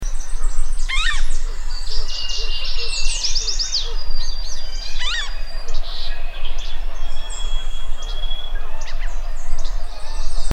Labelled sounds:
Franklin's Gull (Leucophaeus pipixcan)
- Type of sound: km south of Fishing Lake, SK call
- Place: Canada
- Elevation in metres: 3
- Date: 2013-05-18 07:20